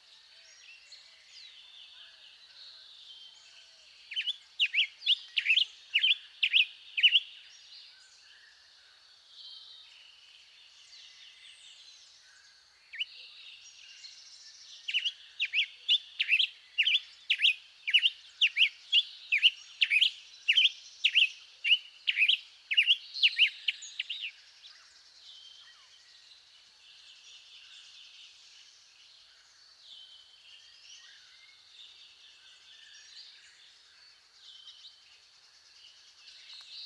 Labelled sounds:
Hepatic Tanager (Piranga hepatica)
- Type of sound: song